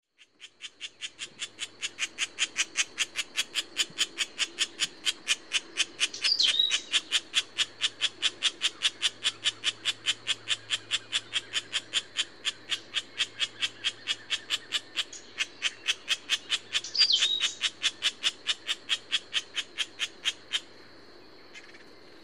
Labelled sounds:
Fiji Shrikebill (Clytorhynchus vitiensis)
- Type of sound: alarm call
- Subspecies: vitiensis
- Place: Abaca Lodge, Abaca, Koroyanitu Heritage Park, Viti Levu, Fiji
- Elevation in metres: 500
- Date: 2012-06-05 07:08
- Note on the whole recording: alarm calls of a single bird in response to me being there. Recording equipment: Telinga Pro 7 stereo dat mic, sound devices 702